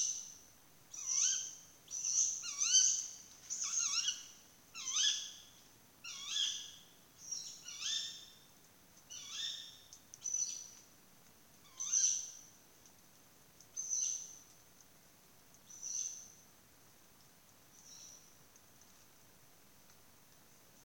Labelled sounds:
Tawny Owl (Strix aluco)